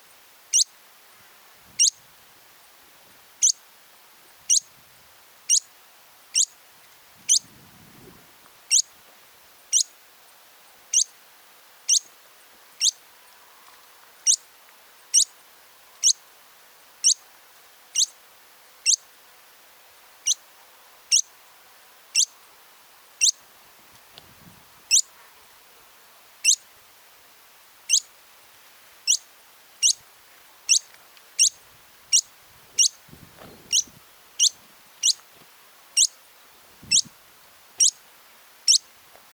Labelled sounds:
Sharp-billed Canastero (Asthenes pyrrholeuca)
- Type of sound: call